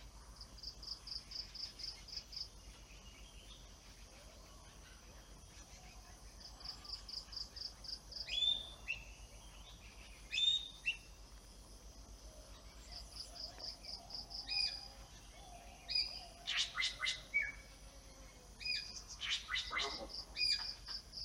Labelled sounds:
Greater Racket-tailed Drongo (Dicrurus paradiseus)